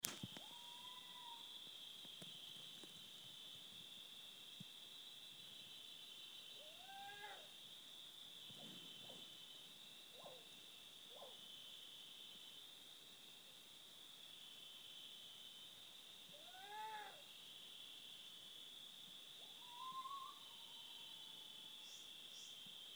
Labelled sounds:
Mottled Owl (Strix virgata)
- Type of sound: call
- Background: Mottled Owl (Strix virgata), Santa Marta Screech-Owl (Megascops sp.nov.Santa_Marta)
- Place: El Dorado Lodge, Santa Marta, Magdalena, Colombia
- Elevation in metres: 1900
- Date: 2013-01-10 00:30
- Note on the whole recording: Natural vocalizations, heard in regenerated secondary forest, forest edge habitats, around "Reserva ProAves - El Dorado Birding and Nature Lodge". Birds were first heard around 00:10 hrs. along with Santa Marta Screech-Owl (Megascops sp.nov.Santa_Marta) [Santa Marta Screech-Owl was further away (Sound Type: Song--fast, high fading hooted trill, 3-5 sec)], bird was recorded around 16 ft. to 32 ft. away from the recordist and bird was between 10 to 17 ft. above the ground. At the end of the recording it seems that the Mottled Owl flew to the direction of the second Mottled Owl where they appeared to be in conflict. Sighting conditions: Weather: Mostly Clear: 75ºF/23ºC, Moon: Waning Crescent (10%), Humidity: 76%, Precip.: 0%, Wind: NINE at 8 mph